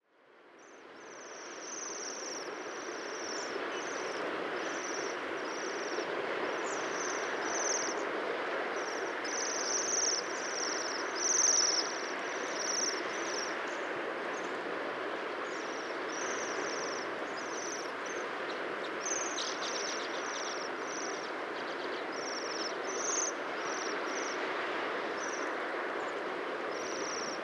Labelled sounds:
Bohemian Waxwing (Bombycilla garrulus)
- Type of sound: call, flight call
- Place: Landsort, Nynäshamn Municipality, Stockholms län, Sweden
- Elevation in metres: 10
- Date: 2023-11-12 13:00
- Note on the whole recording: Flock of 55 birds resting on migration on offshore island